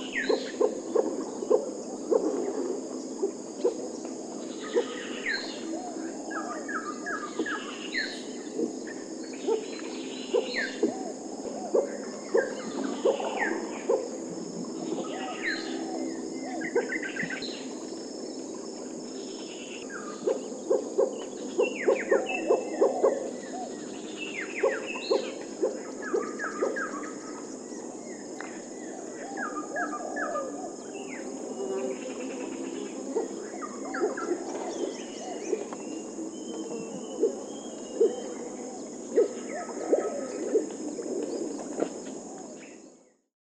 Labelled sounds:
White-crowned Hornbill (Berenicornis comatus)
- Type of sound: call